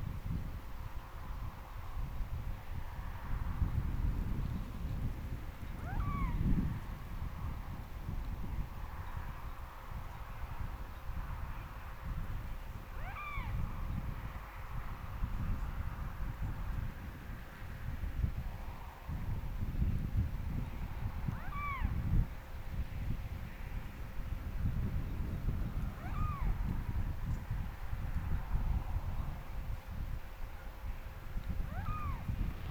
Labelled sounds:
Mute Swan (Cygnus olor)
- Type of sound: call